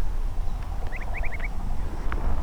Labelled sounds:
European Bee-eater (Merops apiaster)
- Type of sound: call, flight call
- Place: Mas d'Agon, Camargue, France
- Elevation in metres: 0
- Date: 2023-07-09 09:00